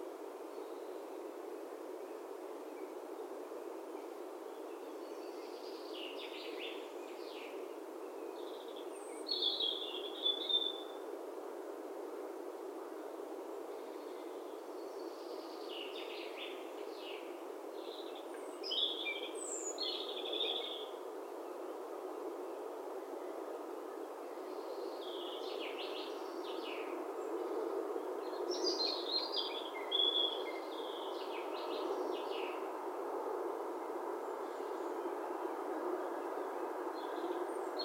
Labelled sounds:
European Robin (Erithacus rubecula)
- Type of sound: song